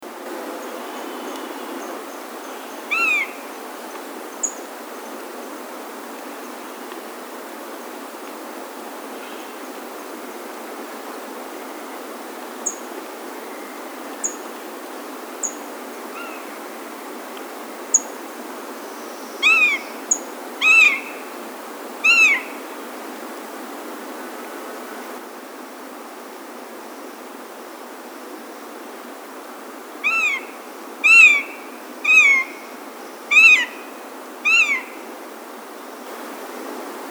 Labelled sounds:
Sichuan Jay (Perisoreus internigrans)
- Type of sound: call, song
- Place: below Mengbishan, Sichuan, China
- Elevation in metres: 4100
- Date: 2013-06-01 11:15
- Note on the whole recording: A member of the group of four birds that included XC161182. Calls at the beginning are followed by what seems to be a song at 0:54 (54 sec). Also at 1:48